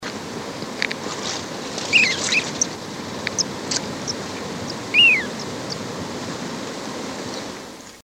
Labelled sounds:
Magellanic Plover (Pluvianellus socialis)
- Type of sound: call
- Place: Santa Cruz: Laguna de los Escarchados, Argentina
- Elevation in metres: 740
- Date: 1984-02-05